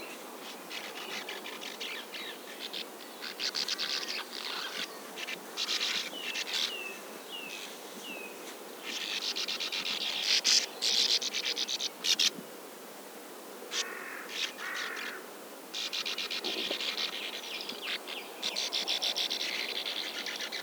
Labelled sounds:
Sand Martin (Riparia riparia)
- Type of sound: call